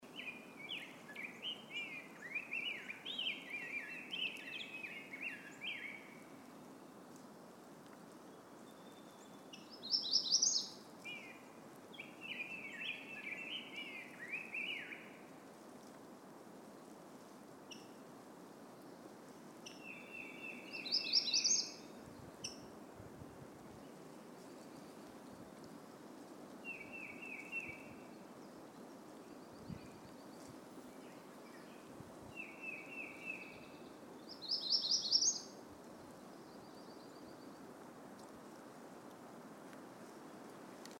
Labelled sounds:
Magnolia Warbler (Setophaga magnolia)
- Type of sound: song
- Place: Caroline (near Brooktondale), Tompkins County, New York, United States
- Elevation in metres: 380
- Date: 2020-05-20 11:00